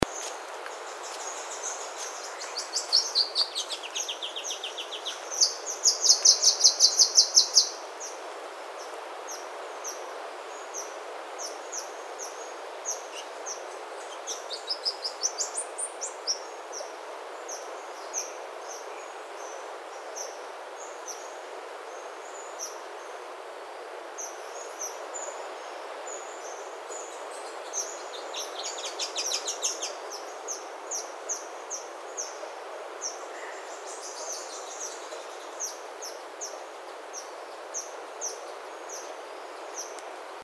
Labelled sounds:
Seychelles Fody (Foudia sechellarum)
- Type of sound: call
- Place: S shore Aride Is., Seychelles
- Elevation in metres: 5
- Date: 2008-12-07 14:50